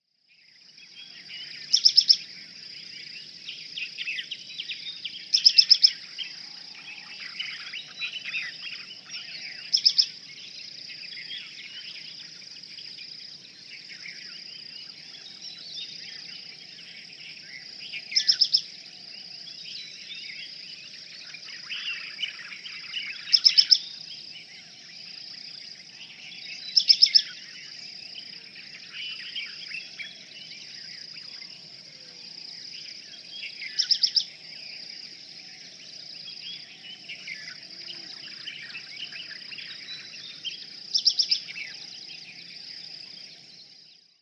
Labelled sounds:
Ashy Prinia (Prinia socialis)
- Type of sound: song
- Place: Yala National Park, Sri Lanka
- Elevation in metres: 20
- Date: 2014-05-29 08:30